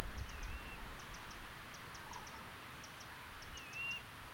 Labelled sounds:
Grey Plover (Pluvialis squatarola)
- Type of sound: call
- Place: Forêt d'Orient Natural Regional Park (near Piney), Aube, Grand Est, France
- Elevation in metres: 130
- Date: 2018-11-03 16:00